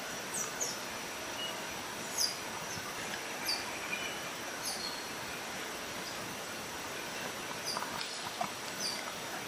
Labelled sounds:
Blue-tufted Starthroat (Heliomaster furcifer)
- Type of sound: call
- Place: Taquaral de Goiás, Taquaral de Goiás, Goiás, Brazil
- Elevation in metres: 750
- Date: 2022-05-20 7:41